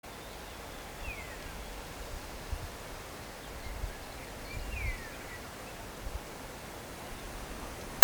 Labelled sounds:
Common Starling (Sturnus vulgaris)
- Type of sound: call
- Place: San Martino sulla Marrucina, Provincia di Chieti, Abruzzo, Italy
- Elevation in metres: 170
- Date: 2016-04-10 13:30